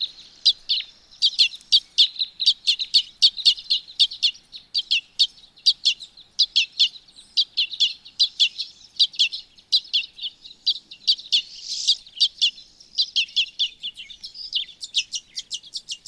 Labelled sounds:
Red Crossbill (Loxia curvirostra)
- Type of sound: call